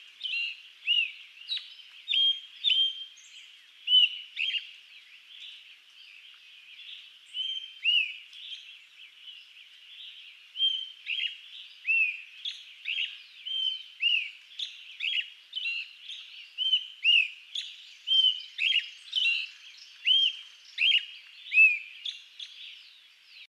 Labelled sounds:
Austral Thrush (Turdus falcklandii)
- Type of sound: song